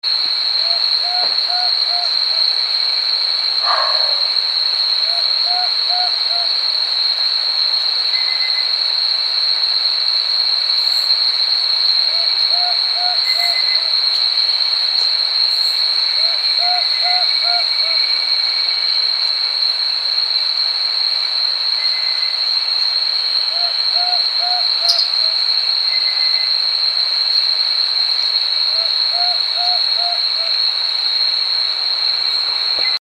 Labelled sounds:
Bare-shanked Screech Owl (Megascops clarkii)
- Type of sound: song
- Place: Bosque de Paz Biological Reserve, Costa Rica
- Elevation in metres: 1700
- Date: 2012-07-04
- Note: filtered for insect noise